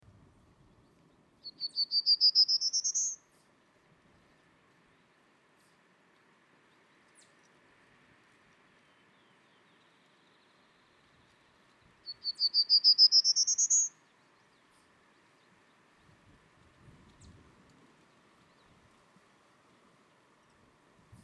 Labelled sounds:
Prairie Warbler (Setophaga discolor)
- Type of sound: song
- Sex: male
- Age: adult
- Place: Lancy Brook Wetlands Brookline / Mason, Hillsborough County, New Hampshire, United States
- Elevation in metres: 110
- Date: 2020-05-07 09:30